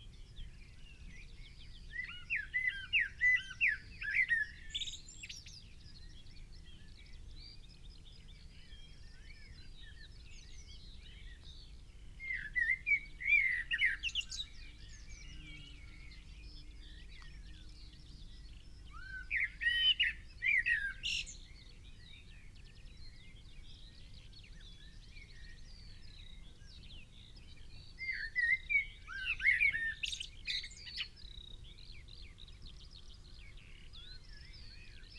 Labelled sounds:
Common Blackbird (Turdus merula)